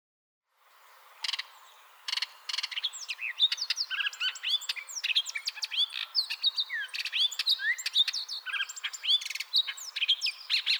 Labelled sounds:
Hooded Oriole (Icterus cucullatus)
- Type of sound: call, song
- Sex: male
- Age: juvenile
- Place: Monument Rd and nearby trails, Tijuana River Valley, San Diego, California, United States
- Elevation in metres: 10
- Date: 2013-04-27 09:00
- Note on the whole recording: first summer male, I was lucky to get this song since Hooded Orioles seem to not sing a lot